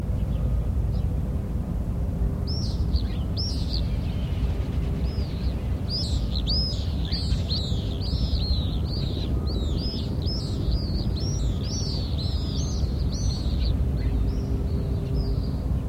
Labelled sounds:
Pallid Swift (Apus pallidus)
- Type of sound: call, flight call
- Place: Al Ain, Eastern Region, Abu Dhabi, United Arab Emirates
- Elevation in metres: 1000
- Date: 2017-01-31 07:00